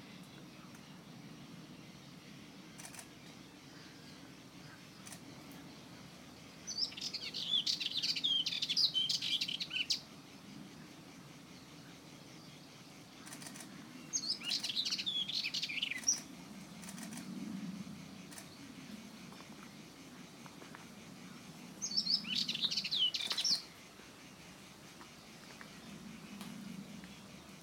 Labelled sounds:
Sardinian Warbler (Curruca melanocephala)
- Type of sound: song